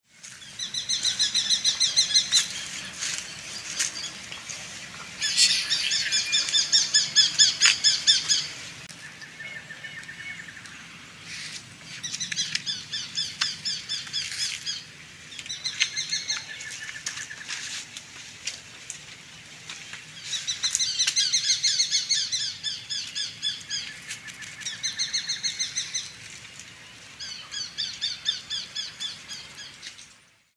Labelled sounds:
Bat Falcon (Falco rufigularis)
- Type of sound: flight call
- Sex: female, male
- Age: adult
- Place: Parque Estadual do Grajaú, Rio de Janeiro, RJ, Brazil
- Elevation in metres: 110
- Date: 2021-07-24 11:45